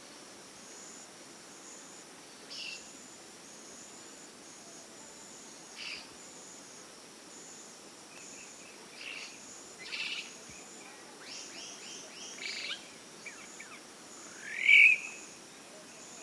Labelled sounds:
Green Figbird (Sphecotheres viridis)
- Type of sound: imitation